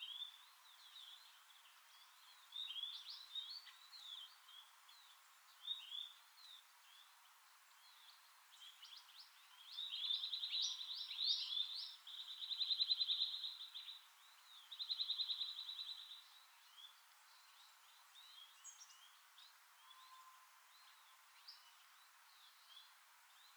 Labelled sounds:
Long-tailed Minivet (Pericrocotus ethologus)
- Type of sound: song